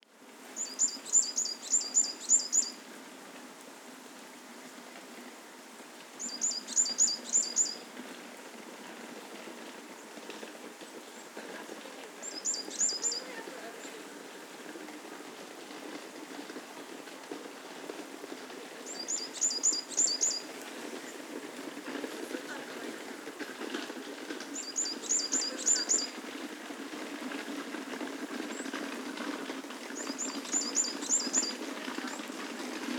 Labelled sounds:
Varied Tit (Sittiparus varius)
- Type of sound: song
- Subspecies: varius
- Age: adult
- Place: Kyoto, Kyoto, Japan
- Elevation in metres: 80
- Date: 2013-03-04 17:06
- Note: Song between 3,000-9,000Hz